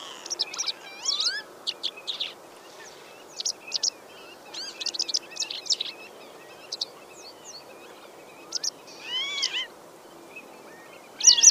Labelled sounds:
White Wagtail (Motacilla alba)
- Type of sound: song